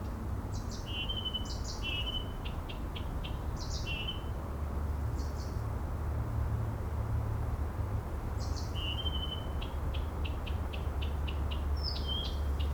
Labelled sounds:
Blyth's Reed Warbler (Acrocephalus dumetorum)
- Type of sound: song